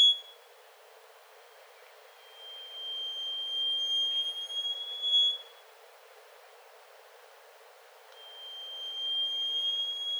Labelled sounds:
Black-and-gold Cotinga (Lipaugus ater)
- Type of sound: song